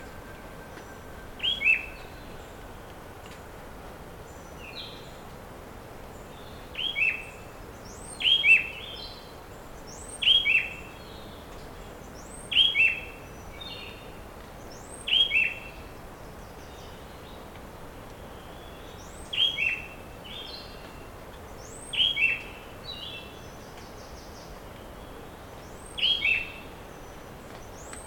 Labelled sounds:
Grey-breasted Wood Wren (Henicorhina leucophrys)